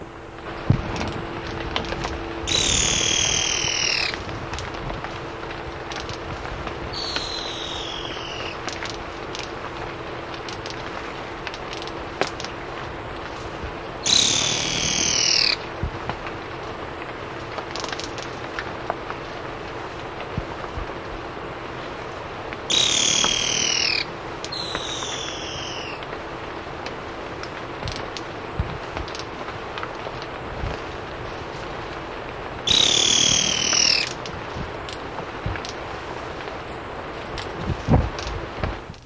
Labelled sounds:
Rufous-headed Pygmy Tyrant (Pseudotriccus ruficeps)
- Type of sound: song
- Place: Sumaco, Camp 3, Provincia de Napo, Ecuador
- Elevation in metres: 2800
- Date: 2004-04-14 16:00